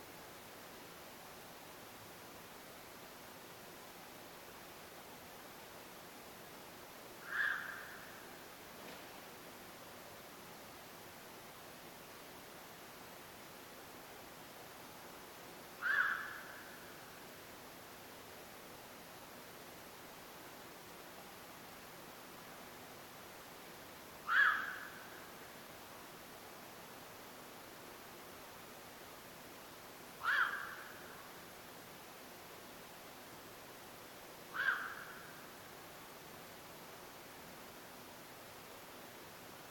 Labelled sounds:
Black-crowned Night Heron (Nycticorax nycticorax)
- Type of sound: nocturnal flight call